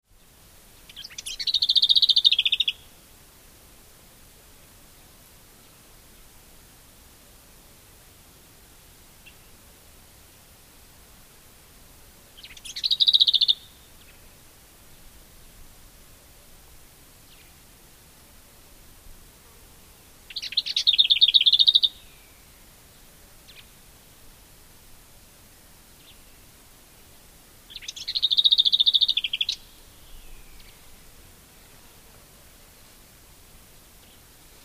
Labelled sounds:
Lesser Whitethroat (Curruca curruca)
- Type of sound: call
- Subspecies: curruca
- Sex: male
- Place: Zemi Valley, Cappadocia, Turkey
- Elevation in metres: 1100
- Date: 2007-04-26 13:00
- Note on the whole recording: Presumed to be ssp caucasica, may have been a migrant. Song like an intergrade between nominate and eastern races